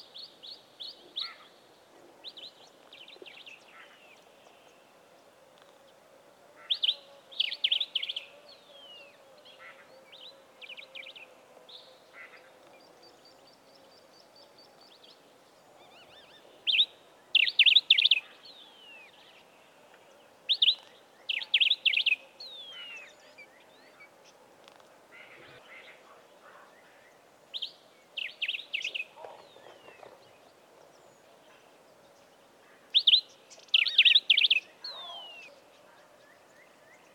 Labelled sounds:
Sombre Greenbul (Andropadus importunus)
- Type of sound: song